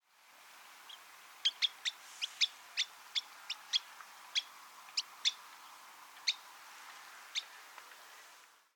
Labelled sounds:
Sanderling (Calidris alba)
- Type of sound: call
- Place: Landéda, Finistere, Brittany, France
- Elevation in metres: 0
- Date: 2022-09-21 10:30